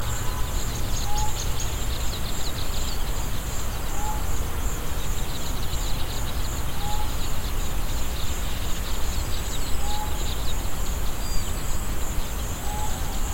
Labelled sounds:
Tropical Boubou (Laniarius major)
- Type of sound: song
- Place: Kitwe Tailings Dam, Kitwe, Copperbelt, Zambia
- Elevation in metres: 1200
- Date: 2013-10-30 17:00